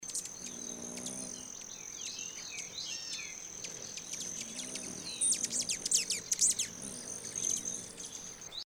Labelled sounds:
Rufous Hummingbird (Selasphorus rufus)
- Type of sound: call
- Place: Portal, Arizona, United States
- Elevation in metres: 1400
- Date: 2011-07-20 09:56
- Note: adult male Rufous with adult male Broad-tail--Broad-tailed wing whine is around 6,000-7,000 and (in this recording) relatively continuous; the Rufous wing frequency is around 9,000-10,000 in several bursts; interaction call is, I believe, Rufous; chips are Broad-tail